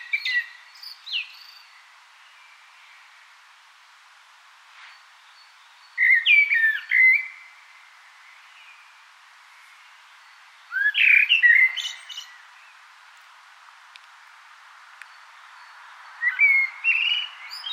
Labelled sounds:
Common Blackbird (Turdus merula)
- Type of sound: song